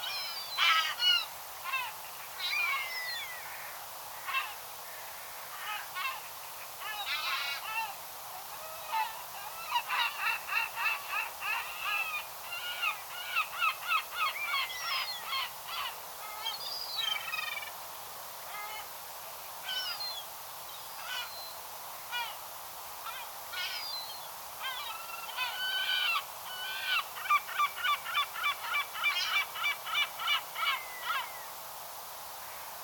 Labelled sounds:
Yellow-legged Gull (Larus michahellis)
- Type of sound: flight call